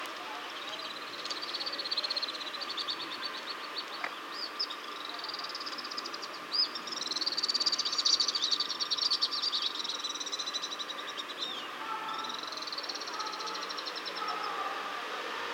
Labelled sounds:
Alpine Swift (Tachymarptis melba)
- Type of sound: flight call
- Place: Plaça Vila VNG - Catalunya, Spain
- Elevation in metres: 20
- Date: 2021-04-19 21:05